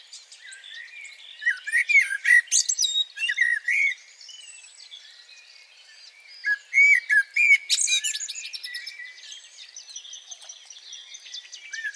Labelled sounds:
Common Blackbird (Turdus merula)
- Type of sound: song